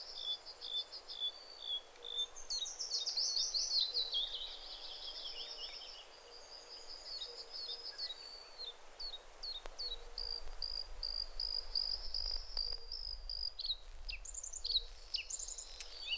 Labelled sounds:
Bluethroat (Luscinia svecica)
- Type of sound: song